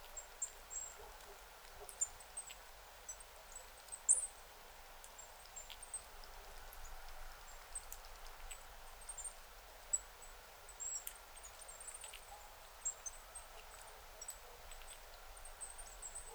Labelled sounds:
Goldcrest (Regulus regulus)
- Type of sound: call